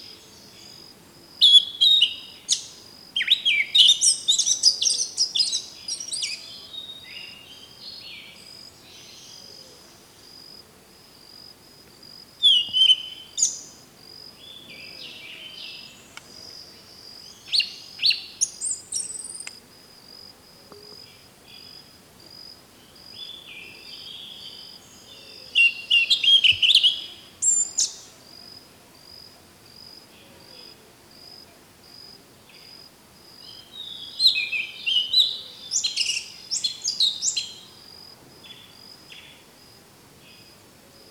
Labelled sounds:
Yellow-legged Thrush (Turdus flavipes)
- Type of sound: song